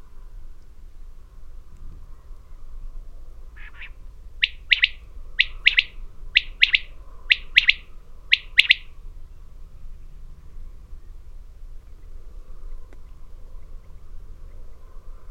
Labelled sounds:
Common Quail (Coturnix coturnix)
- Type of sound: call